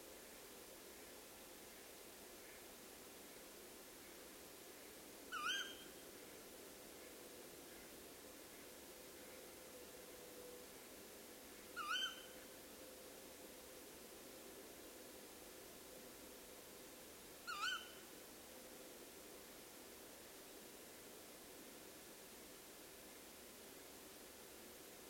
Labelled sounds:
Tawny Owl (Strix aluco)
- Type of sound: song